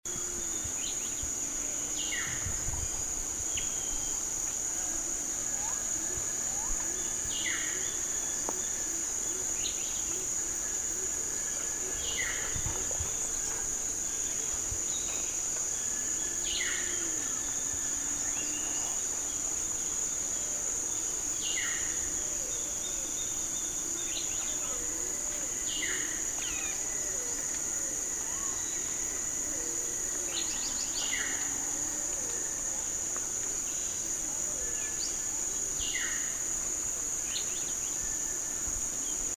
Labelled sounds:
Plain Honeyeater (Pycnopygius ixoides)
- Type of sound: song
- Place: near Kiunga on Boys Town Road, Papua New Guinea
- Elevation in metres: 170
- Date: 2009-08-14 09:00
- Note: best heard near end of cut. This is a very quiet song/call